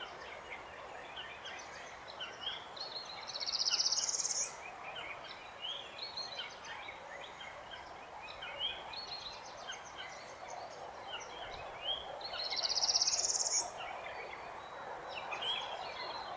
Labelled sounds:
Northern Parula (Setophaga americana)
- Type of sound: song